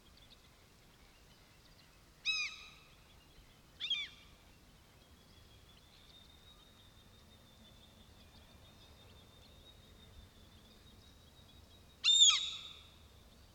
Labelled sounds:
Common Gull (Larus canus)